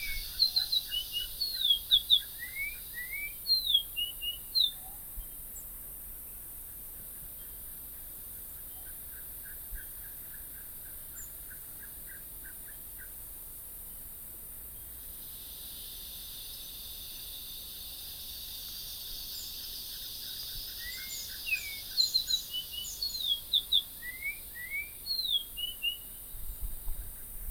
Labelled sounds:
Chestnut-breasted Nigrita (Nigrita bicolor)
- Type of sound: song
- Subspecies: bicolor
- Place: Western Area Forest Reserve, Sierra Leone
- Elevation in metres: 100
- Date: 2022-12-02 09:30